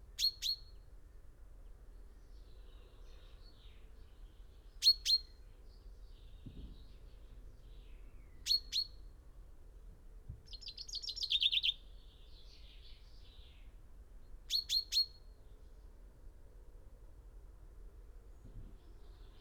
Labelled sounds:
Common Chaffinch (Fringilla coelebs)